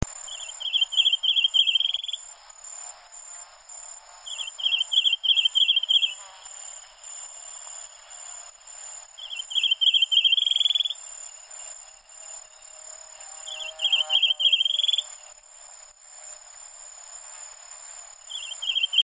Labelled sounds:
Ashy-headed Greenlet (Hylophilus pectoralis)
- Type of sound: song
- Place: Alto Alegre do Pindaré, Maranhao, Brazil
- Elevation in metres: 20
- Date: 2011-07-08 11:30